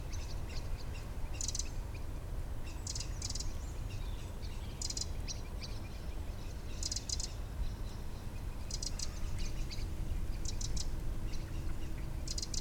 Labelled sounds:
Eurasian Wren (Troglodytes troglodytes)
- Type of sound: call
- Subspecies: troglodytes
- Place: Ryedale District (near Helperthorpe), North Yorkshire, England, United Kingdom
- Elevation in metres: 80
- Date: 2019-01-26 07:45
- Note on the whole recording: Wren call ... not filtered ... open lavaliers clipped to hedgerow ... background noise ... taken from extended recording